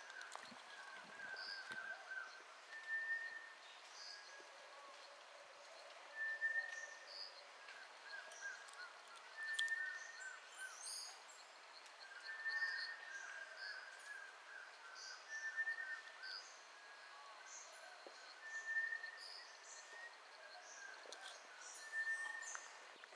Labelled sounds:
Cinereous Tinamou (Crypturellus cinereus)
- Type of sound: song